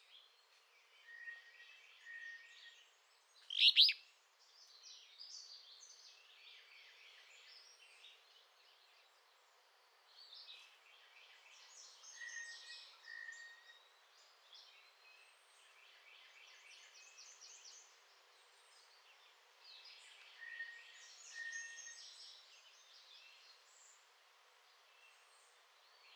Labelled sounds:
Alder Flycatcher (Empidonax alnorum)